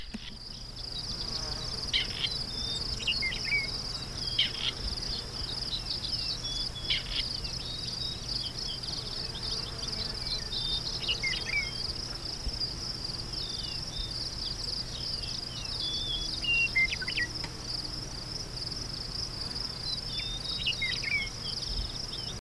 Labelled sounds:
Grey Partridge (Perdix perdix)
- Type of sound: call
- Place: Kevin Rim, Toole County, Montana, United States
- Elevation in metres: 1200
- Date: 2015-06-06 06:12